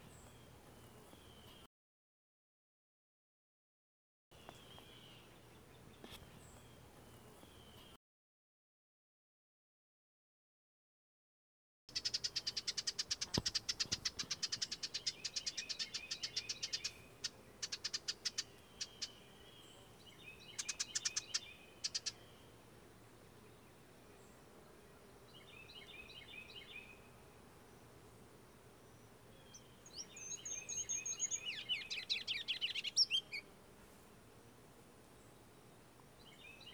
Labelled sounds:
Ruby-crowned Kinglet (Corthylio calendula)